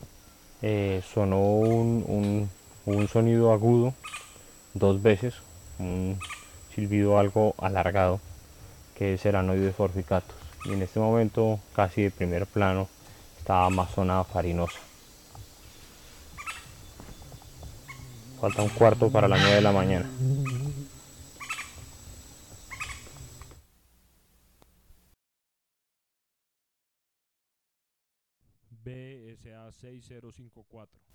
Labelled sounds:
Crimson-crested Woodpecker (Campephilus melanoleucos)